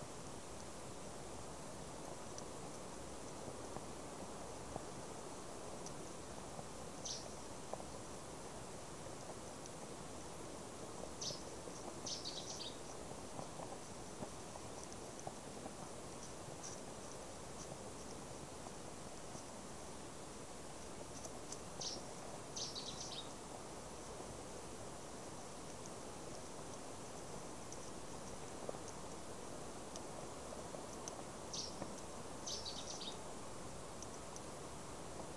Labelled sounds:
Cetti's Warbler (Cettia cetti)
- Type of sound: song